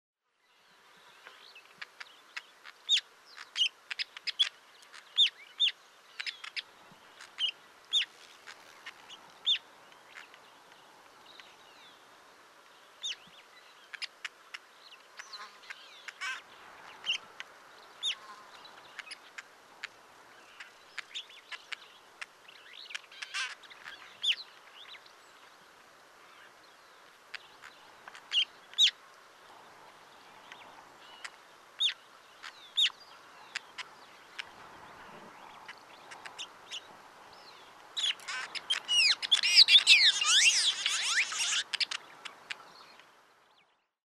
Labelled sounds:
Speke's Weaver (Ploceus spekei)
- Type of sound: song
- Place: South of Yabello, Ethiopia
- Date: 2015-12-15 11:00